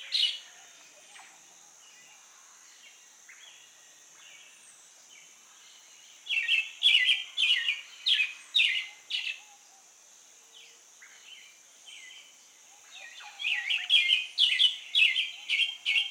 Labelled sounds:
Black-billed Thrush (Turdus ignobilis)